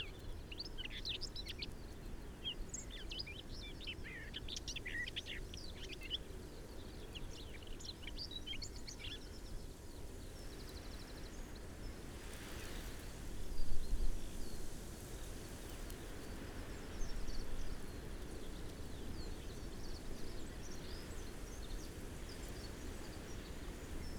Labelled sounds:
Common Whitethroat (Curruca communis)
- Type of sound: song
- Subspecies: communis
- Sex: male
- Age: adult
- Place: Ryedale District (near West Lutton), North Yorkshire, England, United Kingdom
- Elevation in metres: 110
- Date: 2022-04-22 06:17